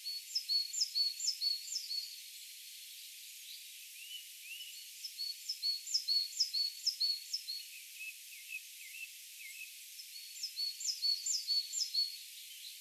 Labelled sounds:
Coal Tit (Periparus ater)